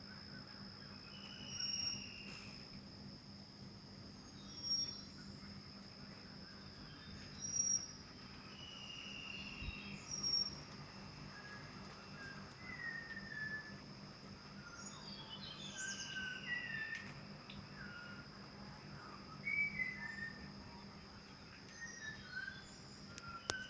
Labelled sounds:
Malabar Whistling Thrush (Myophonus horsfieldii)